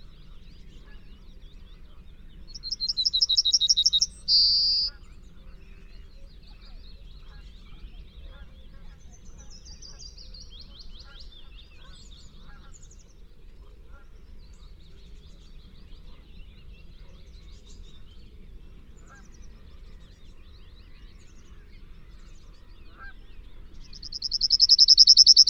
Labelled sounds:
Yellowhammer (Emberiza citrinella)